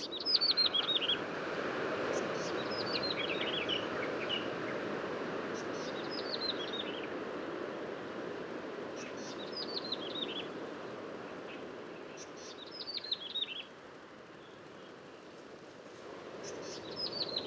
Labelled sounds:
Yellow-bellied Prinia (Prinia flaviventris)
- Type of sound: song